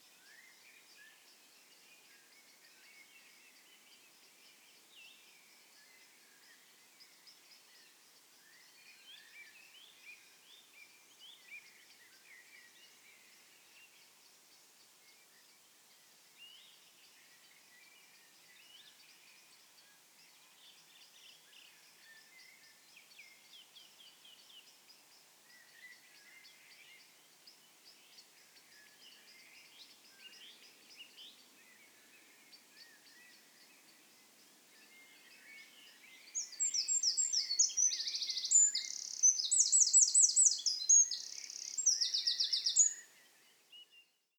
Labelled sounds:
Eurasian Wren (Troglodytes troglodytes)
- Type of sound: song